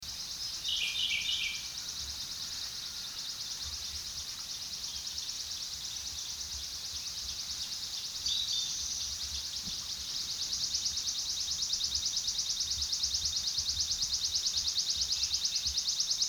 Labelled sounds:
Siberian Blue Robin (Larvivora cyane)
- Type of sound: song
- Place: Lingshan, Mentougou, Beijing Shi, China
- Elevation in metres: 1600
- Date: 2023-06-18 07:30